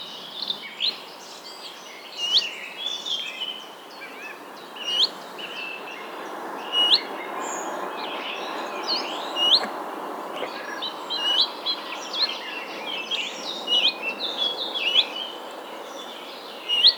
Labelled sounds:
Willow Warbler (Phylloscopus trochilus)
- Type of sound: call